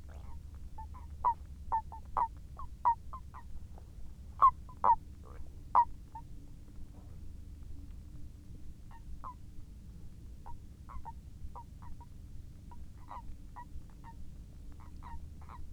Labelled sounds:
Common Toad (Bufo bufo)
- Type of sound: advertisement call